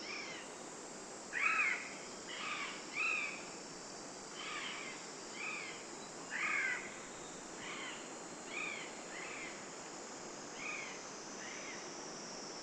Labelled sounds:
Lidth's Jay (Garrulus lidthi)
- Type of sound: call